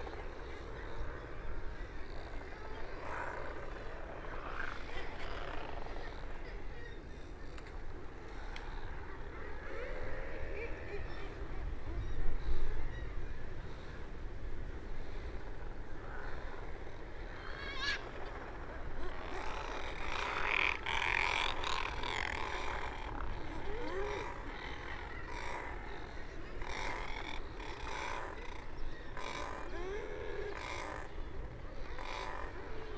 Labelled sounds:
Razorbill (Alca torda)
- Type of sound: call